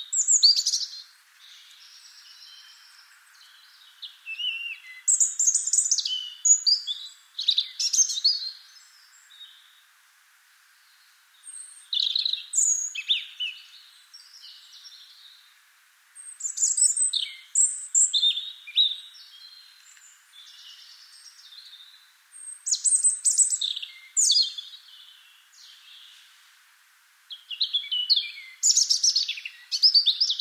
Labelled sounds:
European Robin (Erithacus rubecula)
- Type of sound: song